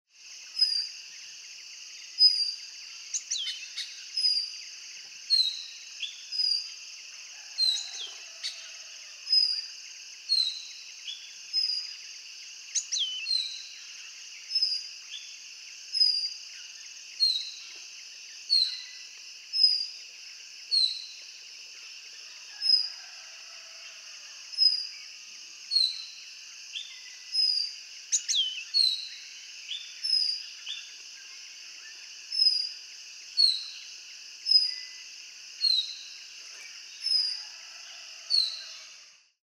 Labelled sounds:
Arnot's Chat (Myrmecocichla arnotti)
- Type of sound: song
- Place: Mkushi farm region, Central province, Zambia
- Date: 2017-12-15 05:15